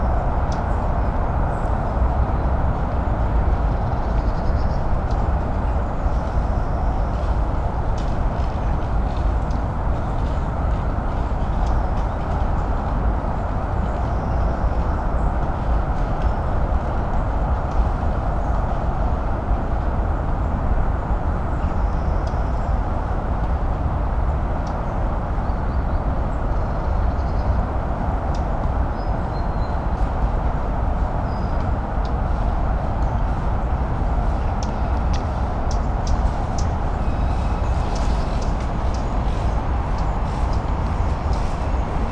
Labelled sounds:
Dusky Warbler (Phylloscopus fuscatus)
- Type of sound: call
- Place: Amsterdam, Amsterdam, Noord-Holland, Netherlands
- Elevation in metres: 10
- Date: 2018-12-28 07:30